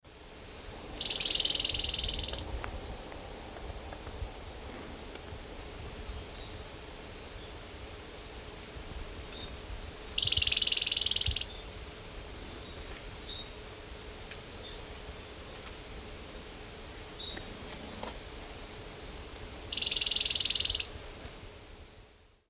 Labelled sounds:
White-sided Flowerpiercer (Diglossa albilatera)
- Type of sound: song
- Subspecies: schistacea
- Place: Loja: Celica-Zapotillo road, Ecuador
- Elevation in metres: 1900